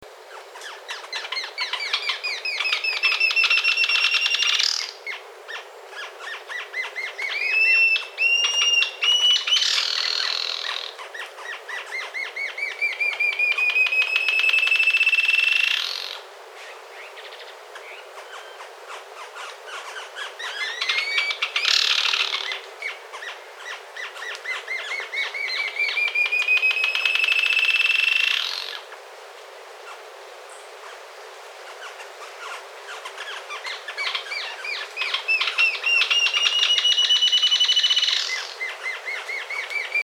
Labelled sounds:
Blue-necked Jacamar (Galbula cyanicollis)
- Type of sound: song
- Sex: female, male
- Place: Parauapebas, Para, Brazil
- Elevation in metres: 440
- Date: 2012-02-29 09:00